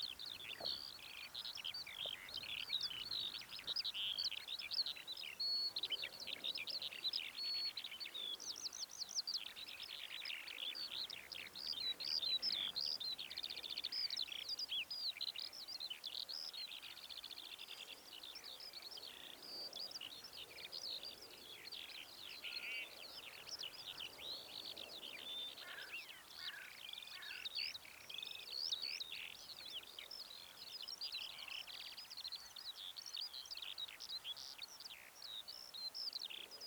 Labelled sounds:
Eurasian Skylark (Alauda arvensis)
- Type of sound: song